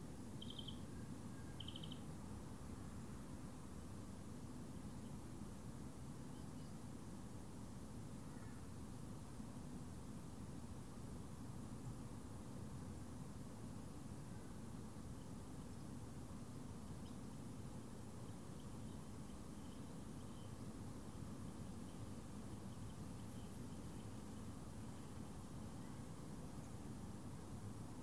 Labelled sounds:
European Greenfinch (Chloris chloris)
- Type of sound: call, flight call
- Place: Amersfoort, Graaf Janlaan, Utrecht, Netherlands
- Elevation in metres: 10
- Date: 2018-11-17 20:00